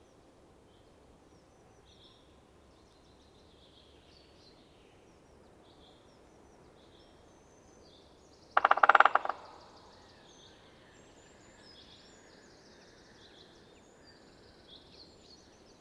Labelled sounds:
Great Spotted Woodpecker (Dendrocopos major)
- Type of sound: drumming